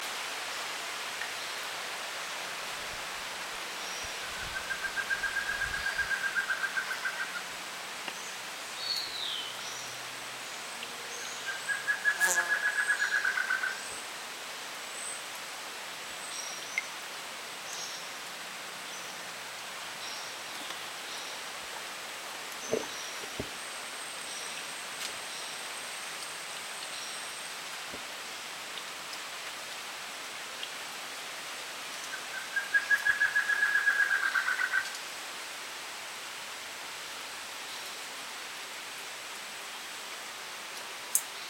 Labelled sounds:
Amazonian Antshrike (Thamnophilus amazonicus)
- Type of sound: song
- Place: Montsinéry-Tonnegrande, Rivière des Cascades, French Guiana
- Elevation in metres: 10
- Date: 2019-02-16 09:00